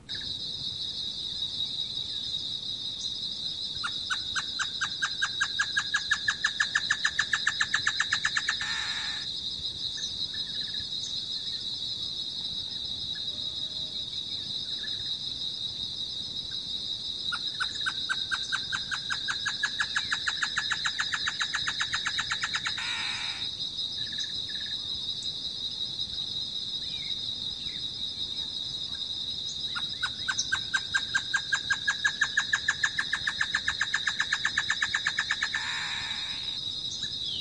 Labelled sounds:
Great Antshrike (Taraba major)
- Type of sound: song
- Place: Arroyo Potrero, Arroyo Leyes, Santa Fe, Argentina
- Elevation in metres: 20
- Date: 2005-04-30 09:00